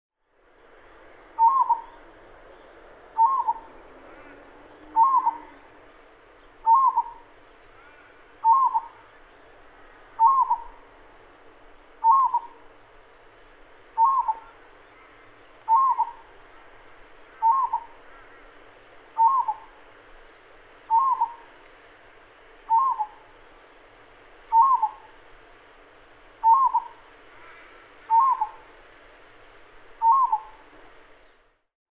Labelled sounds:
Peaceful Dove (Geopelia placida)
- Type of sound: song
- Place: Hawker, South Australia, Australia
- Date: 2023-10-27 12:00